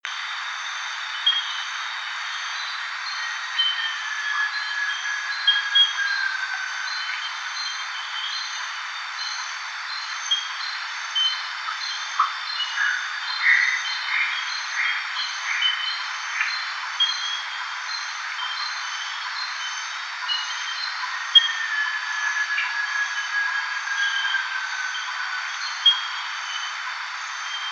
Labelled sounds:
White-winged Potoo (Nyctibius leucopterus)
- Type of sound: song
- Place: Kourou, crique Couy, French Guiana
- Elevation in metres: 10
- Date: 2018-04-07 19:00